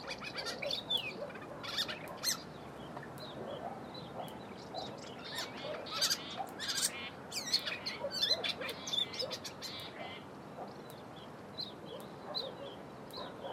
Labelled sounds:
Icterine Warbler (Hippolais icterina)
- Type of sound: song